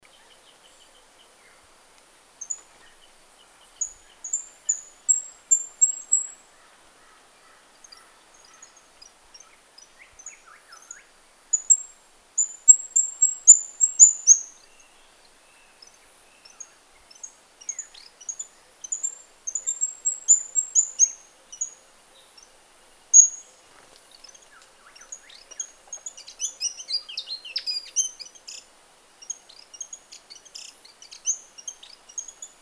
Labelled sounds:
Rufous Fantail (Rhipidura rufifrons)
- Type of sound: song
- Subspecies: rufofronta
- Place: Chupukama Ridge Guadalcanal 1320m, Solomon Islands
- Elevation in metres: 1300
- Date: 2015-09-17 15:47
- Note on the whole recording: Two birds feeding very close to the ground, occasionally calling or singing